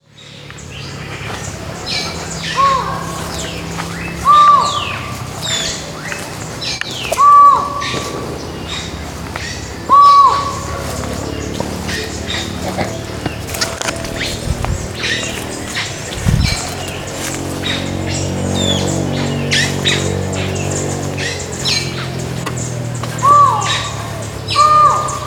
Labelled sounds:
Collared Forest Falcon (Micrastur semitorquatus)
- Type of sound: song
- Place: Juayua, Juayua, Sonsonate Department, El Salvador
- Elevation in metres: 1100
- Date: 2022-12-25 07:00
- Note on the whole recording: Una pareja de Micrastur semitorquatus vocalizando entre las ramas de un pinar. Cercano a ellos había una propiedad con aves de corral